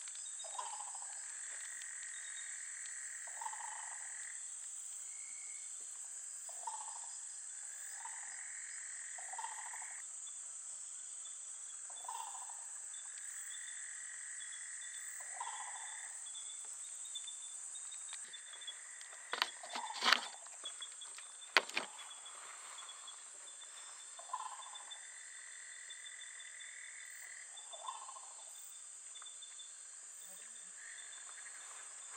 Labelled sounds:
Green Ibis (Mesembrinibis cayennensis)
- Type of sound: call
- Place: Rio Bartola, El Castillo, Departamento de Río San Juan, Nicaragua
- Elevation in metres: 90
- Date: 2017-03-10 18:00